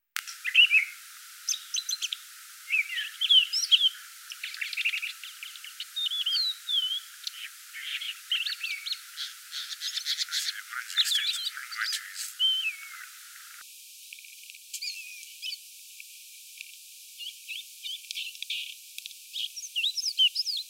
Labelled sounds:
Mocking Cliff Chat (Thamnolaea cinnamomeiventris)
- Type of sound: song
- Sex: male
- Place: WESSA Nature Reserve Howick, Indlovu DC, KwaZulu-Natal, South Africa
- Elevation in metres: 950
- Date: 2014-08-04 11:00
- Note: This follows a few minutes after XC437316 The bird had flown to another rocky ledge further away, but still on the edge of the ridge. High pass filtering used to remove significant wind noise and human voice. Track amplified 3x